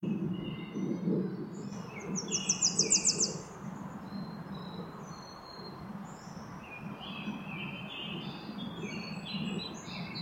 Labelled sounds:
Wilson's Warbler (Cardellina pusilla)
- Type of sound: song
- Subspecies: chryseola
- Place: Half Moon Bay, San Mateo County, California, United States
- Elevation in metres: 10
- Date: 2018-05-12 08:30